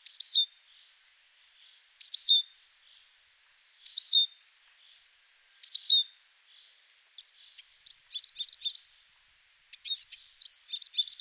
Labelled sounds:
Eurasian Siskin (Spinus spinus)